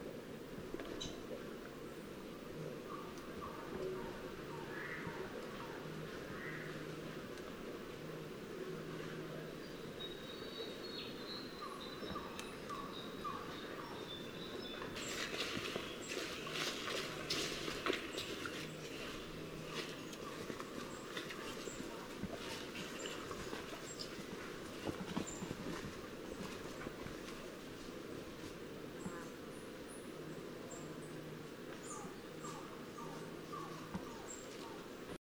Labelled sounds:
Horned Guan (Oreophasis derbianus)
- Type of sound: song